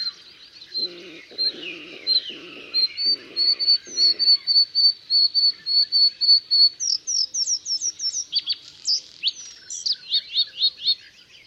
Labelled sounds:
Bluethroat (Luscinia svecica)
- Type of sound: song